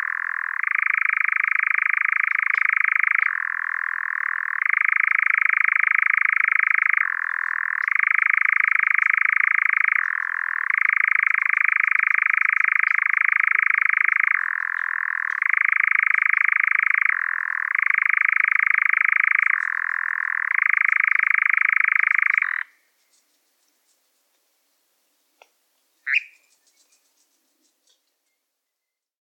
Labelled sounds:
European Nightjar (Caprimulgus europaeus)
- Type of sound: song